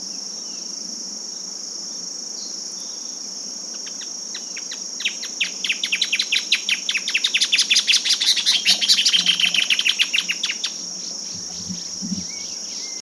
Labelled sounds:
Band-tailed Hornero (Furnarius figulus)